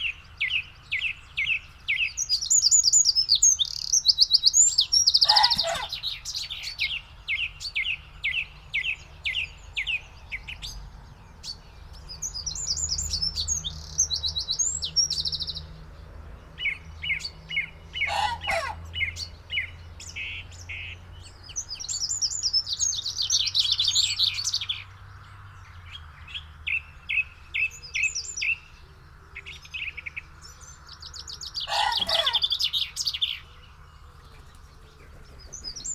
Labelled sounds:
Song Thrush (Turdus philomelos)
- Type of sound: song